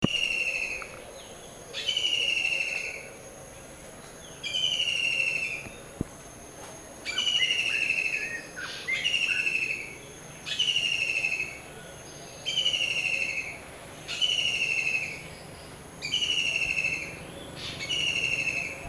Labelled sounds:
White-throated Kingfisher (Halcyon smyrnensis)
- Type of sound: song
- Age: adult
- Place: Mingaladon Township (near Yangon), Yangon (North), Yangon Region, Myanmar
- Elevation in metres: 30
- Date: 2022-07-06 06:00